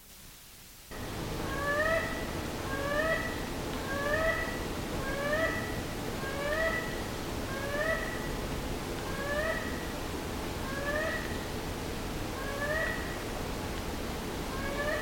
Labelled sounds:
Black-billed Mountain Toucan (Andigena nigrirostris)
- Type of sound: song
- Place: PNN Chingaza, El Manzano - Mundo Nuevo, La Calera, Cundinamarca, Colombia
- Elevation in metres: 2930
- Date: 2003-11-25